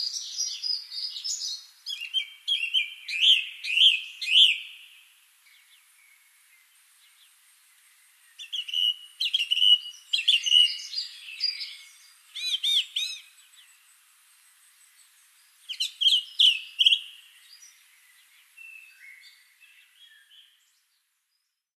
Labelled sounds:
Song Thrush (Turdus philomelos)
- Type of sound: song